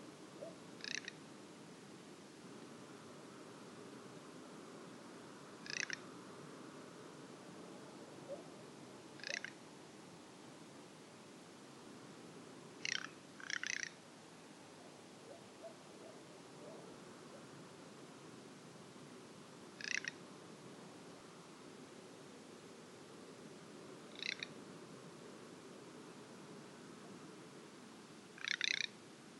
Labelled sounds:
Garganey (Spatula querquedula)
- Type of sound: nocturnal flight call